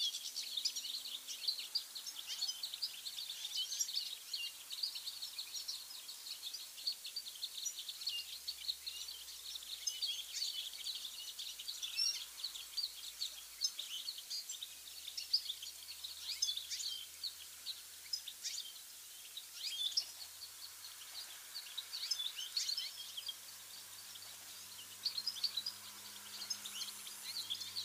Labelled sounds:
European Goldfinch (Carduelis carduelis)